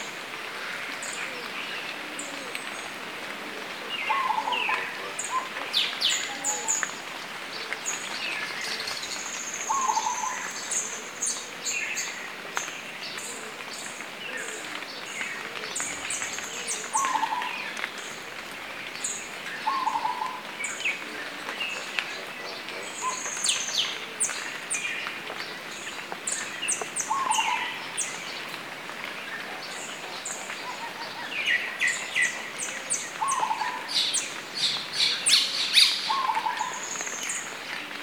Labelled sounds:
Common Myna (Acridotheres tristis)